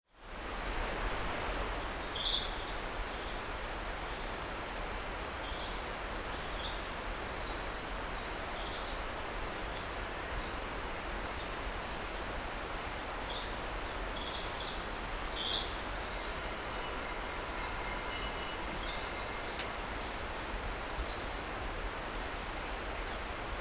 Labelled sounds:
Chestnut-capped Brushfinch (Arremon brunneinucha)
- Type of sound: song
- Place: Hotel Savegre, San Gerardo de Dota, San José, Costa Rica
- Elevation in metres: 2200
- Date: 2018-07-20 05:46
- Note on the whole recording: Singing given while moving slowly along the floor of old secondary forest; another bird following about 1m behind. Some light filtering applied to mitigate river noise in background